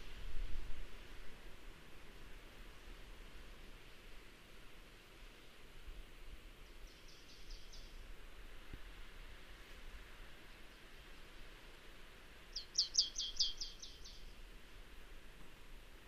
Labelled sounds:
White-capped Bunting (Emberiza stewarti)
- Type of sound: song